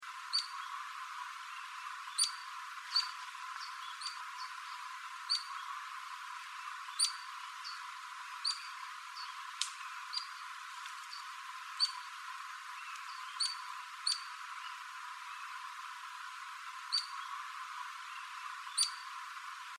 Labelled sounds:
Giant Hummingbird (Patagona gigas)
- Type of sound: call
- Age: adult
- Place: Curacaví, Melipilla, Región Metropolitana, Chile
- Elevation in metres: 400
- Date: 2020-01-17 19:30